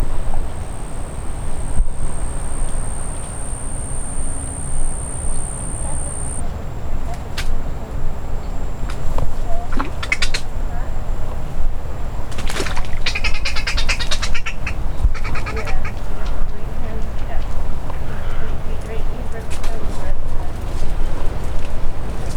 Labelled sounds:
Green Heron (Butorides virescens)
- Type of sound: call
- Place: Merritt Island NWR, Black Point Drive, Brevard County, Florida, United States
- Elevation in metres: 0
- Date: 2023-01-27 12:00
- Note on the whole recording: Unmodified recording of rapid kek series and slower keks by visible bird standing in dense shadow of mangroves near the Cruickshank Observation Tower along the Black Point Auto Trail